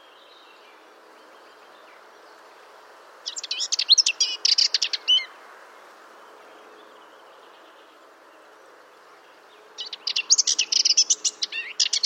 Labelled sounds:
Eastern Subalpine Warbler (Curruca cantillans)
- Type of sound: song